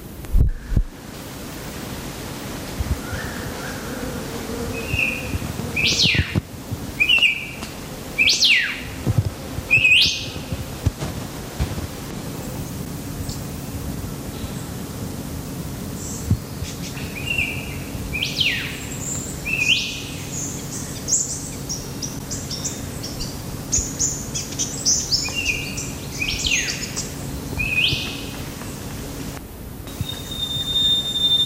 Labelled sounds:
Black-faced Monarch (Monarcha melanopsis)
- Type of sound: song